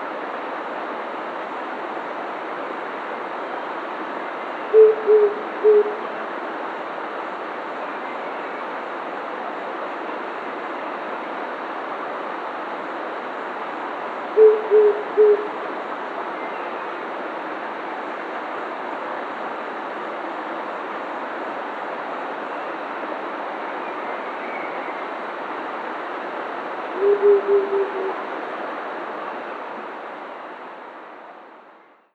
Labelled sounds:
Amethyst Brown Dove (Phapitreron amethystinus)
- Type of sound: song